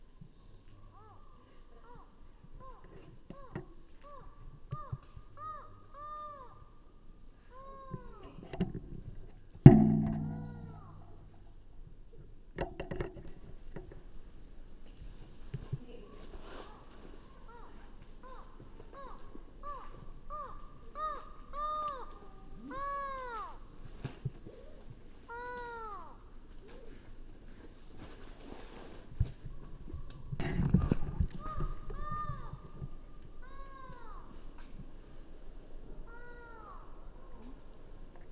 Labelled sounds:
Collared Forest Falcon (Micrastur semitorquatus)
- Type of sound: song
- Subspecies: naso
- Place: Barra Copalita, Santa María Huatulco, Oaxaca, Mexico
- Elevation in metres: 110
- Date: 2021-11-30 07:00